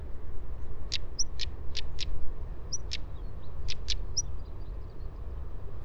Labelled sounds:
European Stonechat (Saxicola rubicola)
- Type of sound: alarm call, call
- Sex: male
- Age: adult
- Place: Pointe d'Agon (near Agon-Coutainville), Manche, Normandy, France
- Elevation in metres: 10
- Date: 2023-10-01 09:44